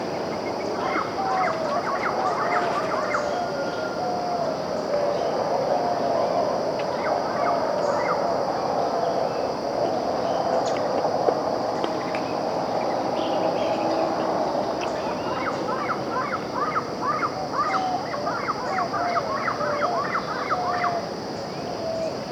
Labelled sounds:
Yellow-naped Amazon (Amazona auropalliata)
- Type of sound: flight call
- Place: Chomes, Provincia de Puntarenas, Costa Rica
- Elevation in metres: 0
- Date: 2024-02-16 07:00